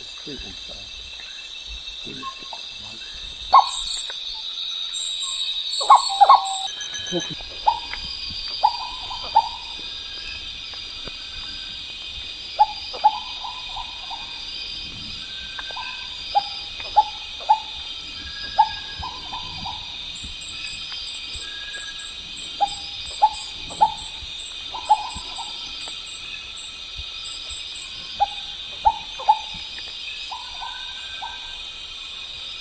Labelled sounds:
Dulit Frogmouth (Batrachostomus harterti)
- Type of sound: call